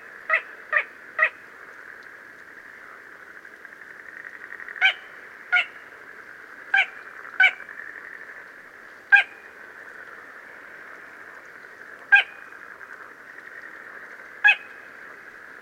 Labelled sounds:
Little Crake (Zapornia parva)
- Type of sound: song